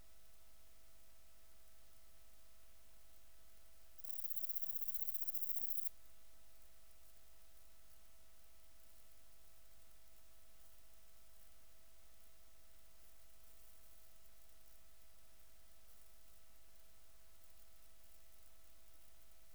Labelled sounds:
Pyrenean Bush-cricket (Antaxius hispanicus)